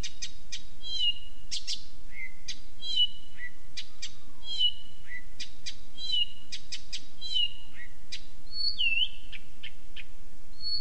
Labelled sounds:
Blyth's Reed Warbler (Acrocephalus dumetorum)
- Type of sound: song